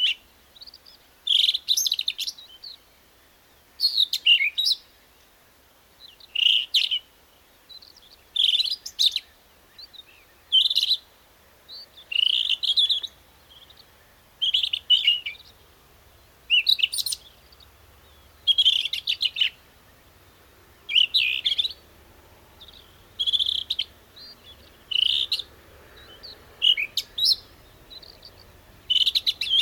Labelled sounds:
Rufous-tailed Scrub Robin (Cercotrichas galactotes)
- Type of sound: song